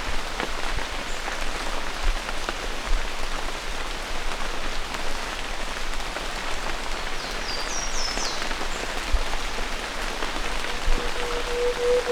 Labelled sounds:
Variegated Antpitta (Grallaria varia)
- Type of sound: song